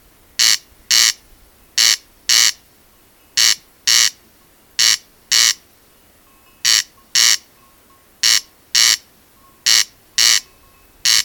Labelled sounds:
Corn Crake (Crex crex)
- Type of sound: song